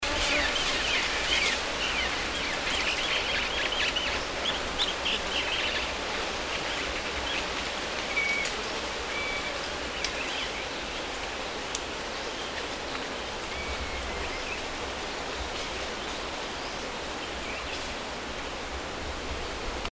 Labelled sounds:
Brown-cheeked Fulvetta (Alcippe poioicephala)
- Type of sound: call
- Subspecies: karenni
- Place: Bo Nok bird blind, Phetchaburi, Thailand
- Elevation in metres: 100
- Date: 2012-01-23
- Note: bleating calls from several birds moving through the undergrowth and coming to the water hole